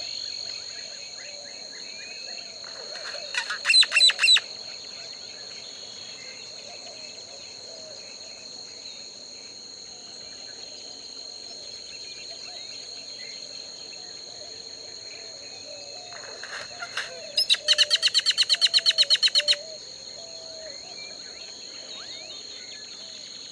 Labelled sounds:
Great-tailed Grackle (Quiscalus mexicanus)
- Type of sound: song